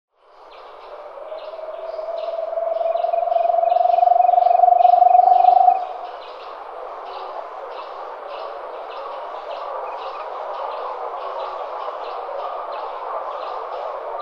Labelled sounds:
Great Antpitta (Grallaria excelsa)
- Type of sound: song
- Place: Yacambu NP, Lara, Venezuela
- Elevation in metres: 1300
- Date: 1997-03-09 07:00
- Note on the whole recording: ID certainty 100%. (Archiv. tape 54 side B track 39 seq. A)